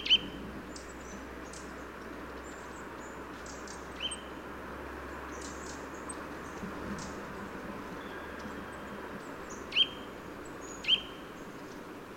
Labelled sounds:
Eurasian Nuthatch (Sitta europaea)
- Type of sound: song